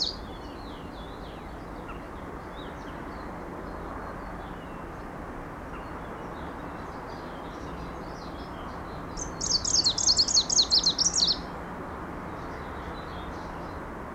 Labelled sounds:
Greenish Warbler (Phylloscopus trochiloides)
- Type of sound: song